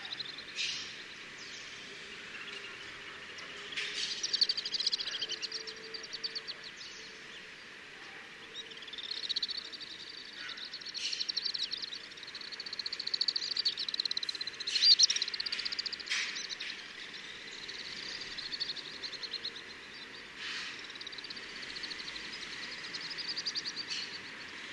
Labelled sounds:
Alpine Swift (Tachymarptis melba)
- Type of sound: flight call